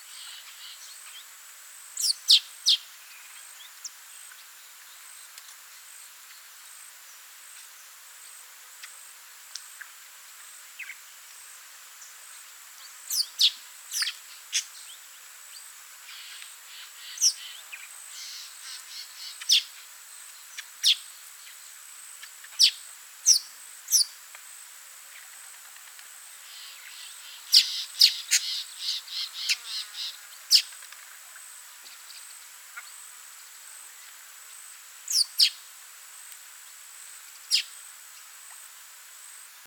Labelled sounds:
Northern Masked Weaver (Ploceus taeniopterus)
- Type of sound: song